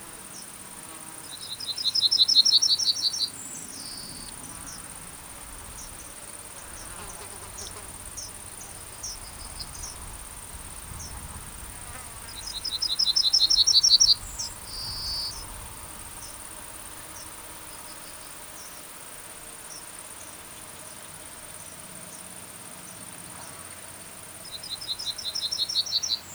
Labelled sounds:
Yellowhammer (Emberiza citrinella)